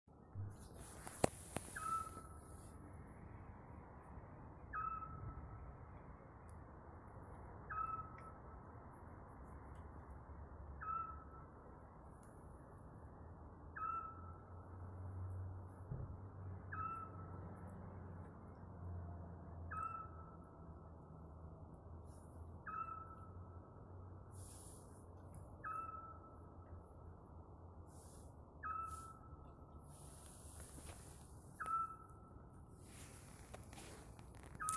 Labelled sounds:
Eurasian Scops Owl (Otus scops)
- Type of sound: song
- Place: Olomouc, Olomouc, Olomoucký kraj, Czech Republic
- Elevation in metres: 240
- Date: 2021-04-18 21:00